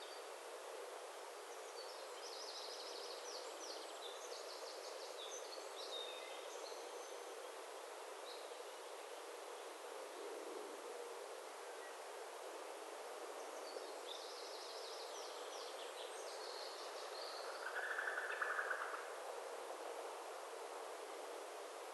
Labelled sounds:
Common Cuckoo (Cuculus canorus)